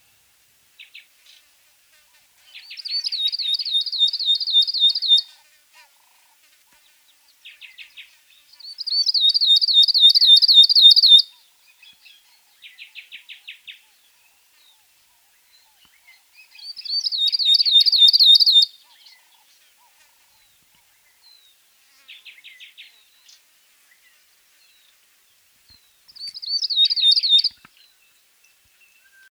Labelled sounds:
Northern Grosbeak-Canary (Crithagra donaldsoni)
- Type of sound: song